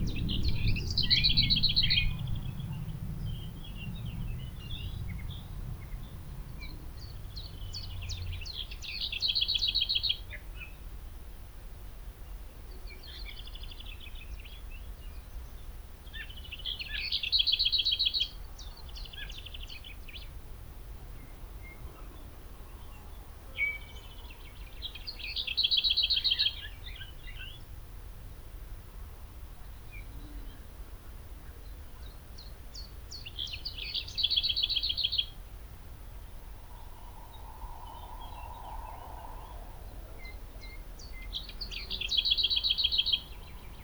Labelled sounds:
Lesser Whitethroat (Curruca curruca)
- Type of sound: song
- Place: Trento, Provincia di Trento, Trentino-Alto Adige, Italy
- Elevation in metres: 1800
- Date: 2018-06-03 10:40